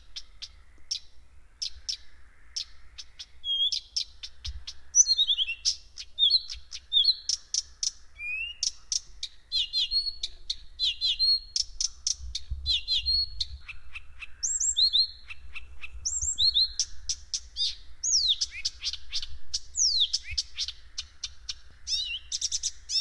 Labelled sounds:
Blyth's Reed Warbler (Acrocephalus dumetorum)